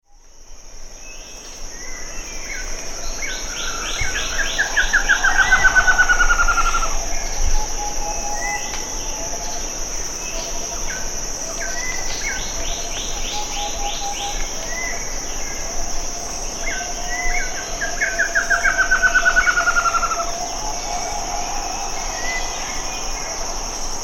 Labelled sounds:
Scarlet-rumped Trogon (Harpactes duvaucelii)
- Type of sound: song
- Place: Danum Valley, Sabah, Borneo, Malaysia
- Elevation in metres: 300